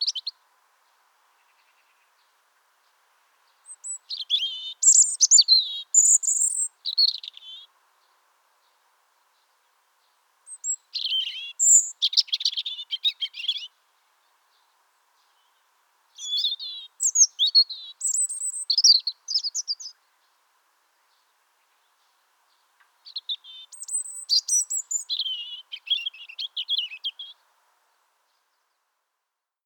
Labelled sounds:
European Robin (Erithacus rubecula)
- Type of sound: song